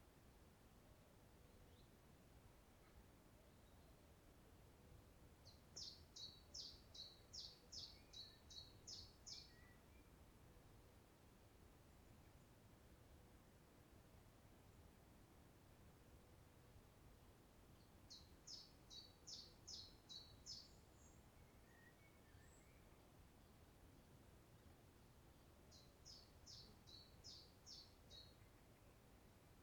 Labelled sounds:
Common Chiffchaff (Phylloscopus collybita)